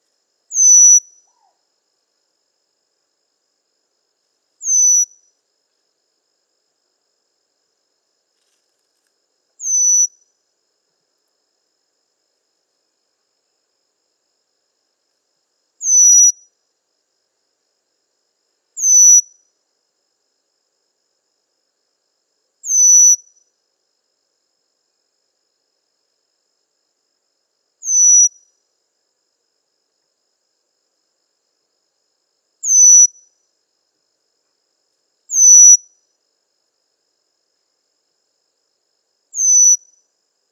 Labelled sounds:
Blue Whistling Thrush (Myophonus caeruleus)
- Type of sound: call
- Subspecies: caeruleus
- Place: Pak Sha O, Sai Kung District, New Territories, Hong Kong, China
- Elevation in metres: 70
- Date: 2020-03-25 06:00
- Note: Evergreen secondary broadleaf woodland village area (probably same bird as XC879323). Normalised, 8dB NR, 12dB HP 500Hz